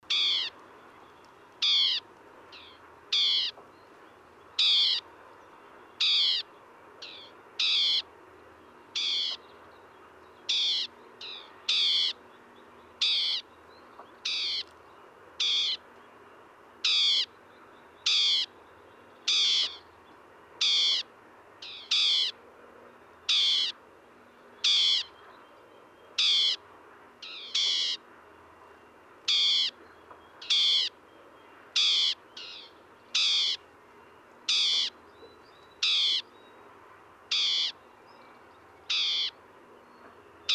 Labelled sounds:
Dartford Warbler (Curruca undata)
- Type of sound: call
- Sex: male
- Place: Serra de Rubió, Anoia, Catalunya, Spain
- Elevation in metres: 800
- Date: 2018-05-16 8:30
- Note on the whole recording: possibly a female in background